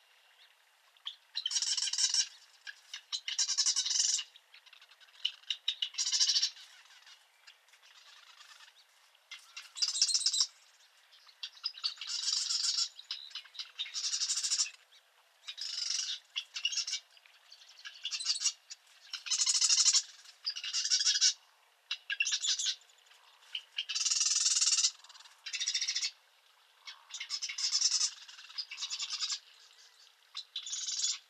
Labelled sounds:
Marsh Wren (Cistothorus palustris)
- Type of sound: song